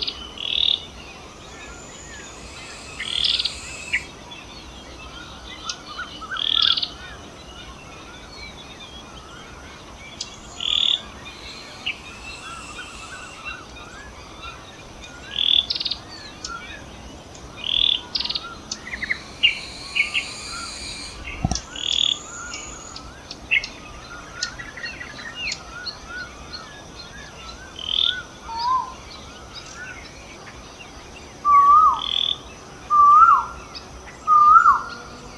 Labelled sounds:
Dark-necked Tailorbird (Orthotomus atrogularis)